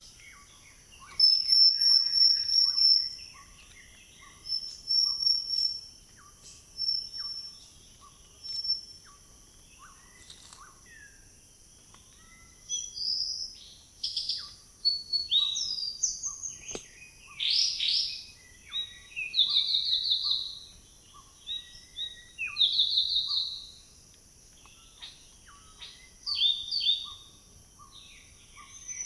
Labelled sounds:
White-crowned Forktail (Enicurus leschenaulti)
- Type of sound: call, song
- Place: SAFE project, Sabah, Borneo, Malaysia
- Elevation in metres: 300
- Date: 2015-08-03 10:00
- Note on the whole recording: Includes mimicry of Bornean Banded Pitta, Black-capped Babbler and Golden-bellied Gerygone